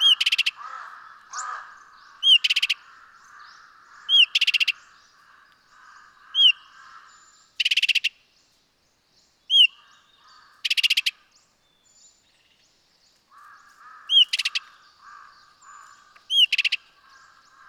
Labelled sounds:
Rusty-tailed Flycatcher (Ficedula ruficauda)